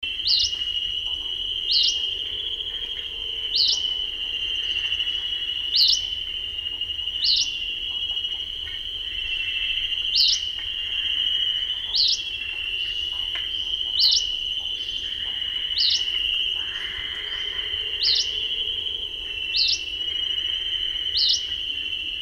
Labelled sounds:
Mountain Elaenia (Elaenia frantzii)
- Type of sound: dawn song
- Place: El Dorado lodge, Cumbre trail, Santa Marta, Magdalena, Colombia
- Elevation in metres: 2000
- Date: 2019-05-31 05:06